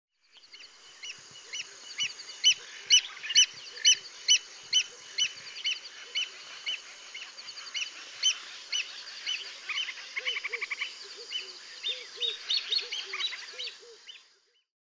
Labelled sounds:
Crowned Hornbill (Lophoceros alboterminatus)
- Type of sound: call
- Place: Kalwelwa area, Mwinilunga, North-Western province, Zambia
- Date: 2019-09-19 17:30